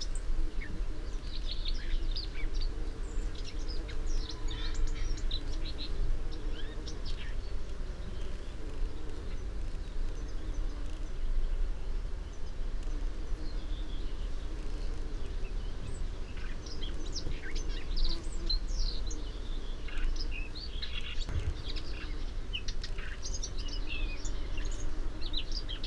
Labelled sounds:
Common Whitethroat (Curruca communis)